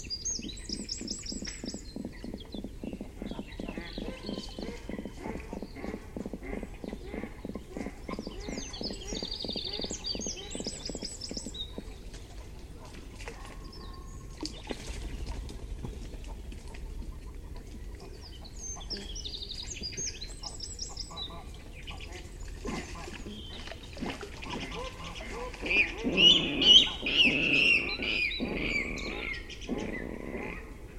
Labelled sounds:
Water Rail (Rallus aquaticus)
- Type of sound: drumming, song
- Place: Häcklebergsviken, Trögden, Uppsala län, Sweden
- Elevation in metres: 0
- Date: 2018-04-13 05:08